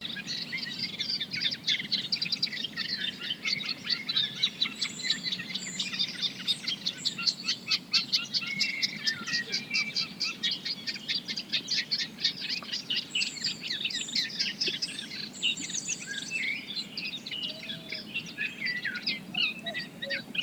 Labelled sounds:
Eurasian Reed Warbler (Acrocephalus scirpaceus)
- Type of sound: song
- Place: Dahme-Spreewald (near Heidesee), Brandenburg, Germany
- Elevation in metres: 30
- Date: 2018-05-27 07:34